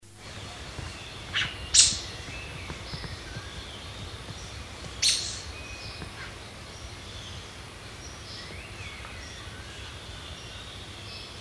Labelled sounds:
Chestnut-crowned Gnateater (Conopophaga castaneiceps)
- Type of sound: call
- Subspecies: chapmani
- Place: Morona-Santiago: w-slope Cord. de Cutucú, Ecuador
- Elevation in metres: 1450
- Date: 2002-08-16 06:20